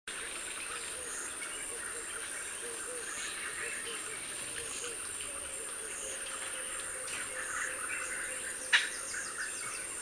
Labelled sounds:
Swamp Palm Bulbul (Thescelocichla leucopleura)
- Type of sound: call, song, calls and song
- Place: feeder road to Sushen Forest, Ghana
- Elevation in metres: 135
- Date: 2016-01-15 08:57